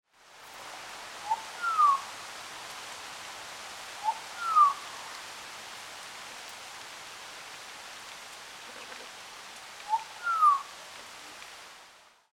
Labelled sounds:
Black-fronted Bushshrike (Chlorophoneus nigrifrons)
- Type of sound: song
- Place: Nsobe Game Camp, Copperbelt Province, Zambia
- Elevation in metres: 1300
- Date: 2020-06-27